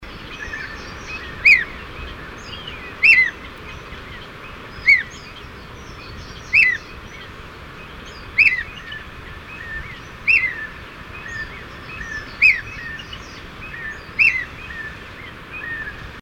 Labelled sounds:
Smoky Bush Tyrant (Myiotheretes fumigatus)
- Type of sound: dawn song
- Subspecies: fumigatus
- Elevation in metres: 2100
- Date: 1991-10-31 05:59